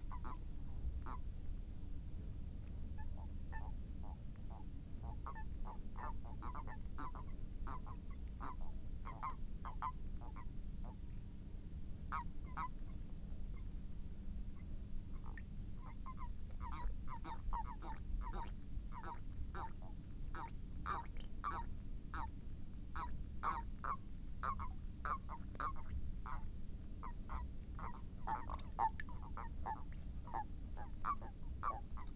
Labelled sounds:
Common Toad (Bufo bufo)
- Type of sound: advertisement call